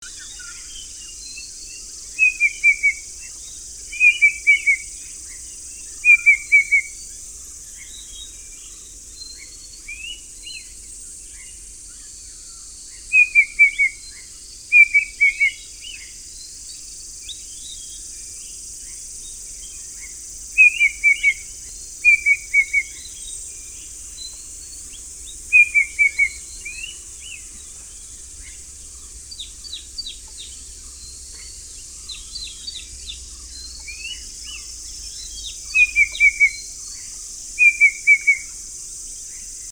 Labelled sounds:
Banded Bay Cuckoo (Cacomantis sonneratii)
- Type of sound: call
- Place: Bondla Wildlife Sanctuary, North Goa, Goa, India
- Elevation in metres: 320
- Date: 2010-04-30 09:30